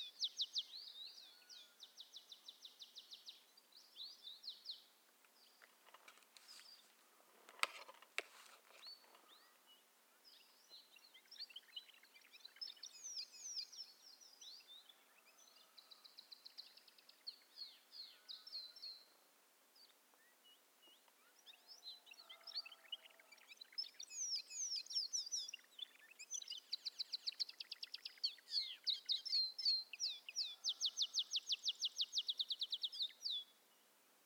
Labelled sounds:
Atlantic Canary (Serinus canaria)